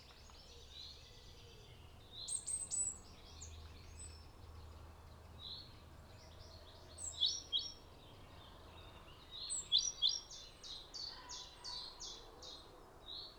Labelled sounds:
Common Chiffchaff (Phylloscopus collybita)
- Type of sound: song